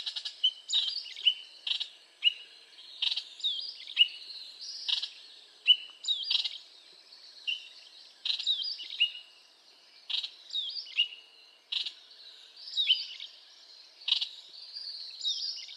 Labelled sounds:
Streak-backed Oriole (Icterus pustulatus)
- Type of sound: dawn song